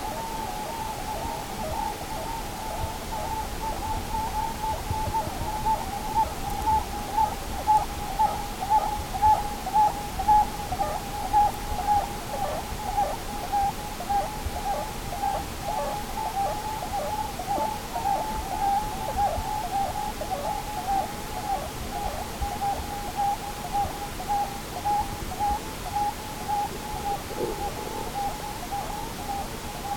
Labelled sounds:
Grey-breasted Seedsnipe (Thinocorus orbignyianus)
- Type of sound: song